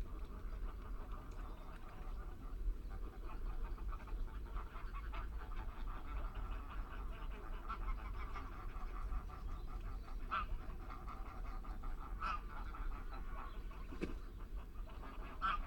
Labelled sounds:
Greylag Goose (Anser anser)